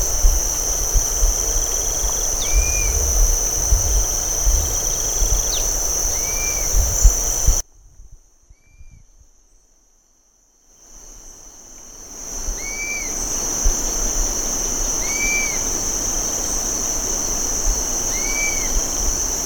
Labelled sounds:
Dusky-capped Flycatcher (Myiarchus tuberculifer)
- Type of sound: call